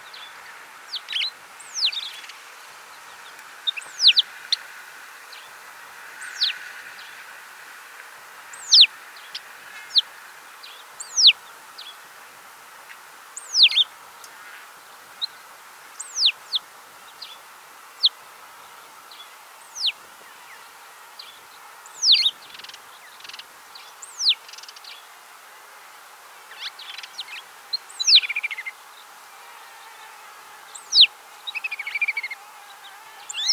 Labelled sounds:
Capped Wheatear (Oenanthe pileata)
- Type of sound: song